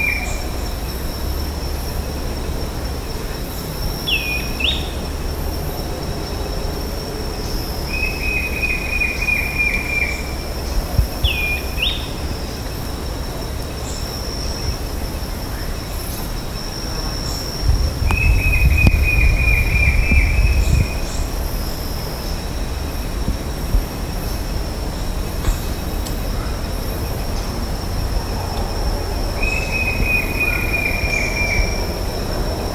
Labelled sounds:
White-shouldered Fire-eye (Pyriglena leucoptera)
- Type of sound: song